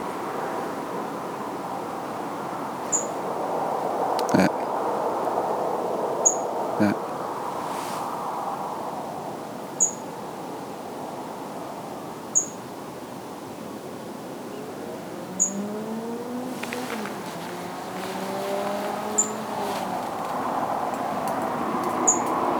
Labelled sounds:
Pacific-slope Flycatcher (Empidonax difficilis)
- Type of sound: call
- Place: Samoa, Humboldt County, California, United States
- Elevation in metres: 10
- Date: 2016-09-17 18:32